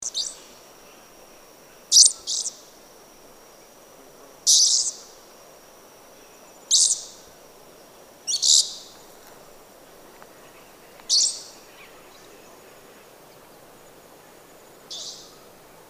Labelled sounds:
Cardinal Lory (Pseudeos cardinalis)
- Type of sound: call, flight call
- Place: Fera airstrip, Isabel Province, Solomon Islands
- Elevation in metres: 0
- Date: 2015-09-27 07:02